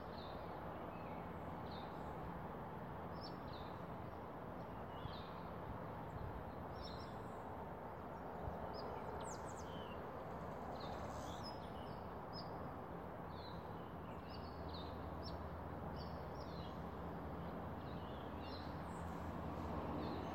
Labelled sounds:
Cinnamon-chested Bee-eater (Merops oreobates)
- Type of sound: call